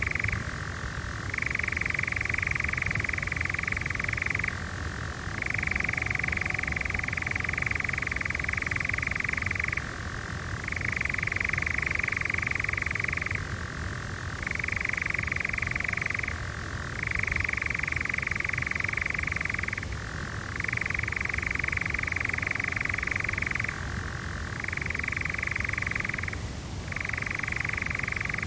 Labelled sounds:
European Nightjar (Caprimulgus europaeus)
- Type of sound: song